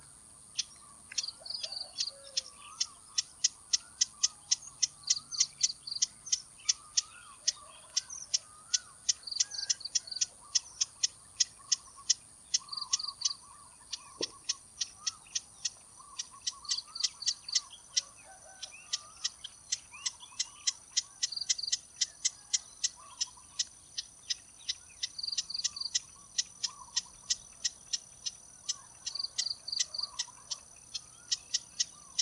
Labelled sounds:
Lanceolated Warbler (Locustella lanceolata)
- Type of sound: call
- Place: Lam Toiting (near Bangkok), Nong Chok, Bangkok, Thailand
- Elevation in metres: 0
- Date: 2023-12-09 07:10